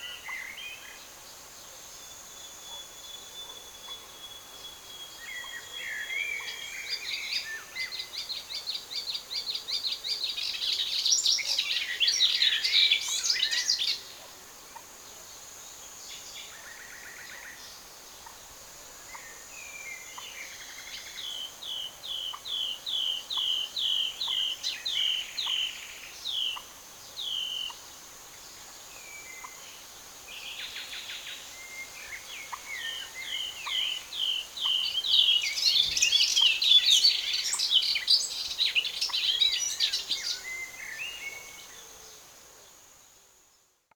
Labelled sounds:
Melodious Warbler (Hippolais polyglotta)
- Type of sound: song